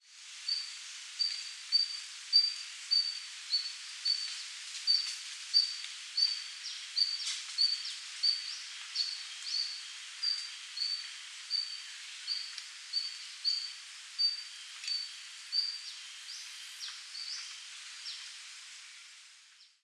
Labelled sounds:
Sakhalin Leaf Warbler (Phylloscopus borealoides)
- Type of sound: call
- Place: Ketam Mangroves, Pulau Ubin, Singapore
- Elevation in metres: 10
- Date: 2021-01-27 11:00